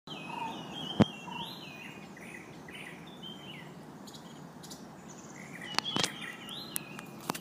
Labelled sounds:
Brown-cheeked Fulvetta (Alcippe poioicephala)
- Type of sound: song
- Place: Karnala Bird Sanctuary, Raigad, Maharashtra, India
- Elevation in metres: 260
- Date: 2015-01-02 08:00